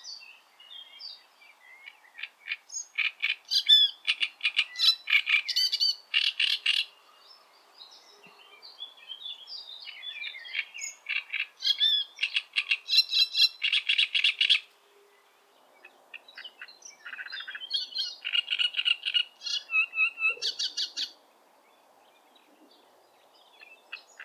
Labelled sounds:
Great Reed Warbler (Acrocephalus arundinaceus)
- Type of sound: song